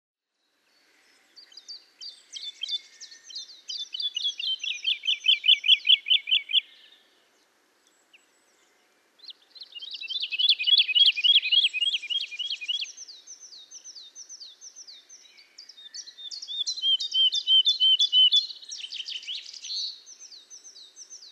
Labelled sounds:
Woodlark (Lullula arborea)
- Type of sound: song
- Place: Groot Schietveld, Brecht, Antwerpen, Belgium
- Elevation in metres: 20
- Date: 2017-03-25 07:30